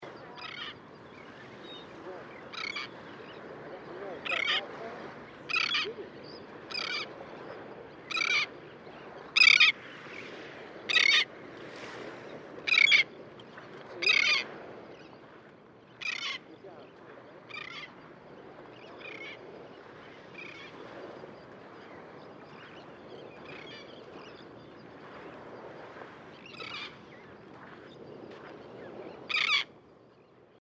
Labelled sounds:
Royal Tern (Thalasseus maximus)
- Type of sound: call
- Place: Treasure Island, Pinellas County, Florida, United States
- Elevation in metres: 0
- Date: 2016-08-28 12:30